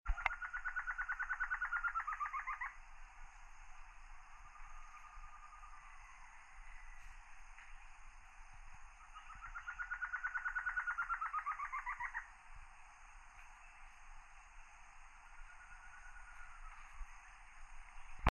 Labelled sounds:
Amazonian Antshrike (Thamnophilus amazonicus)
- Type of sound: song
- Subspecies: cinereiceps
- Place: Iranduba, State of Amazonas, Brazil
- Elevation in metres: 50
- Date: 2018-10-24 11:00